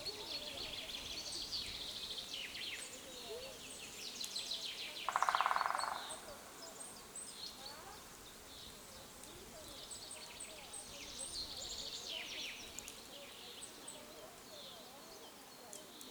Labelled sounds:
Great Spotted Woodpecker (Dendrocopos major)
- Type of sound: drumming